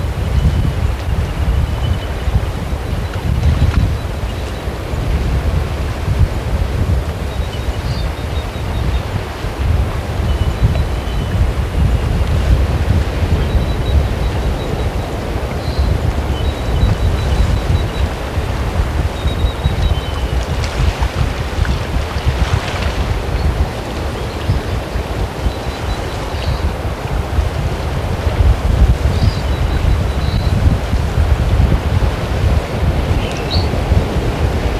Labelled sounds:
Wandering Tattler (Tringa incana)
- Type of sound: song